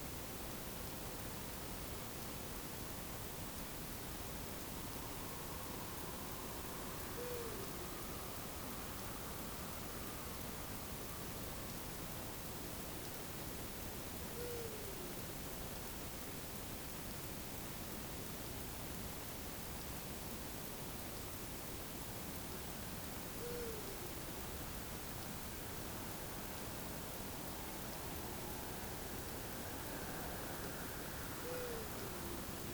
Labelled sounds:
Long-eared Owl (Asio otus)
- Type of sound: song